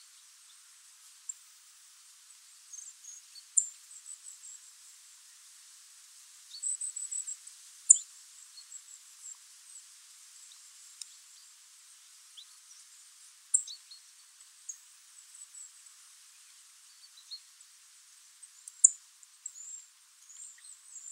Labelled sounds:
Song Thrush (Turdus philomelos)
- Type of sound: call